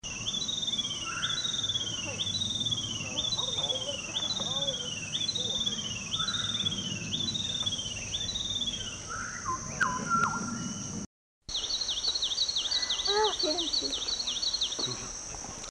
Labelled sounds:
Green-backed Gerygone (Gerygone chloronota)
- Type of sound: song
- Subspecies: chloronota
- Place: Boana, Morobe Province, Papua New Guinea
- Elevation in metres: 890
- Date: 1996-08-17
- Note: Reference: NG6-7: 28:30-28:45